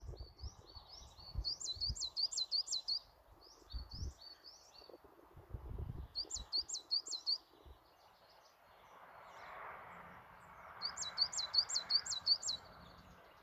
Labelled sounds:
Coal Tit (Periparus ater)
- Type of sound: song
- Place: Casali del Manco, Province of Cosenza, Calabria, Italy
- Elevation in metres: 1400
- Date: 2022-05-15 09:00